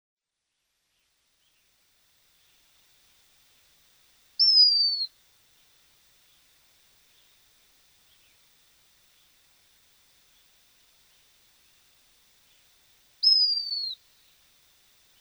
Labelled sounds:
Patagonian Tyrant (Colorhamphus parvirostris)
- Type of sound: Call
- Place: Parque Nacional Lanin (San Martin de Los Andes), Neuquen, Argentina